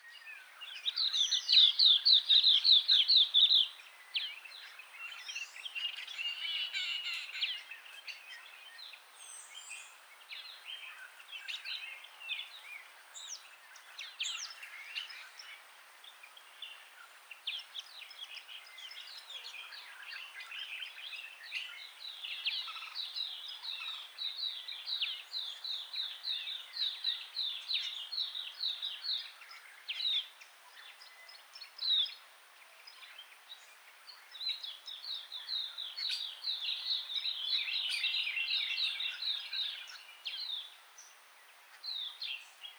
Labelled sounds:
Northern Yellow White-eye (Zosterops senegalensis)
- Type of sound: call
- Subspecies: senegalensis
- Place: Kafountine, Bignona, Casamance, Senegal
- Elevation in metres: 2
- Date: 2019-05-17 07:30